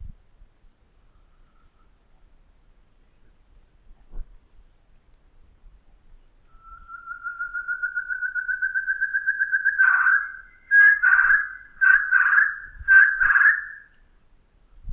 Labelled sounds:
Ferruginous Partridge (Caloperdix oculeus)
- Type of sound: song